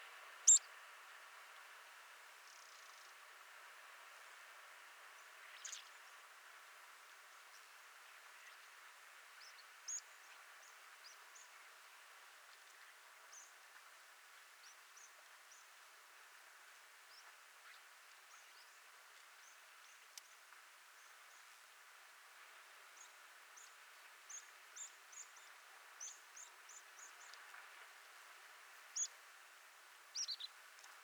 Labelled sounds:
European Rock Pipit (Anthus petrosus)